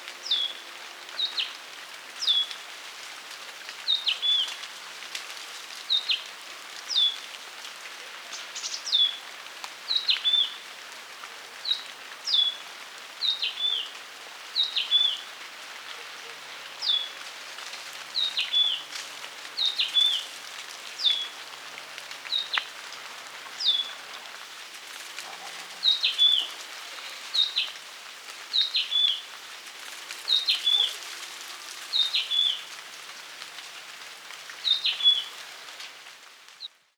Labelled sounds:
Rufous-vented Tit (Periparus rubidiventris)
- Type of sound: song
- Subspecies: beavani
- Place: Tarkeghyang (near Helambu), Bagmati, Central Region, Nepal
- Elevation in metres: 2900
- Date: 2023-04-02 10:55
- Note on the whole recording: Unseen. Pine, rhododendron, oak @ 2900m